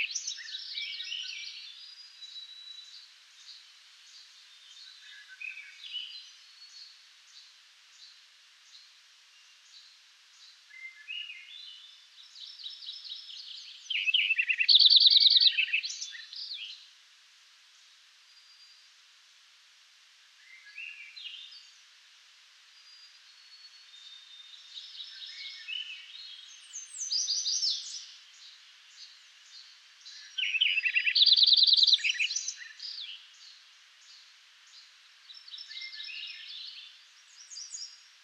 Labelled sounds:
Lincoln's Sparrow (Melospiza lincolnii)
- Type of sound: song